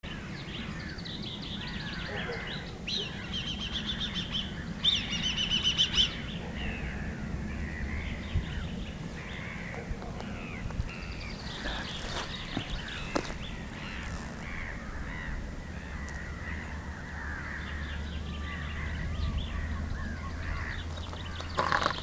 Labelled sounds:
Black Kite (Milvus migrans)
- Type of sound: flight call
- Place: Viktoriya, gorod Cheboksary, Chuvashia, Russian Federation
- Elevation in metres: 120
- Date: 2018-04-14 09:00